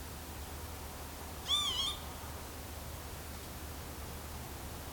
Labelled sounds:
Northern Lapwing (Vanellus vanellus)
- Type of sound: flight call
- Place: Leno, Provincia di Brescia, Lombardia, Italy
- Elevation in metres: 70
- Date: 2022-03-07 23:00